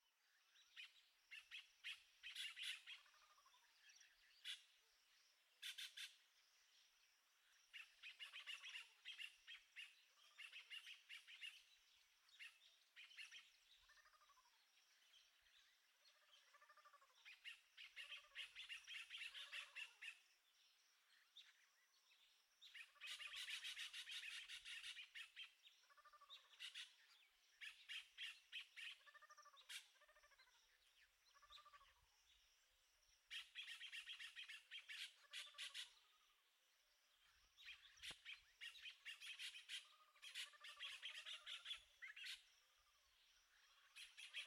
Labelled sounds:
White-billed Buffalo Weaver (Bubalornis albirostris)
- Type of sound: call
- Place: Simal, Fatick, Senegal
- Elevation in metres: 10
- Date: 2015-05-24 06:30